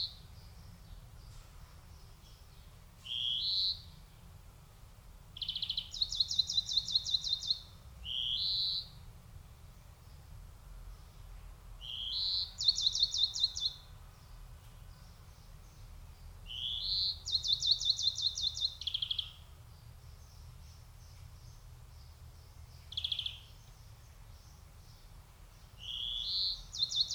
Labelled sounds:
European Greenfinch (Chloris chloris)
- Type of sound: song